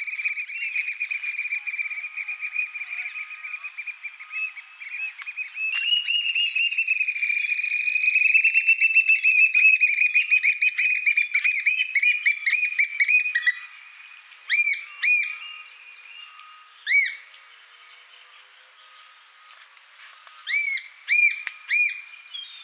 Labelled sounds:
Black Oystercatcher (Haematopus bachmani)
- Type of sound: call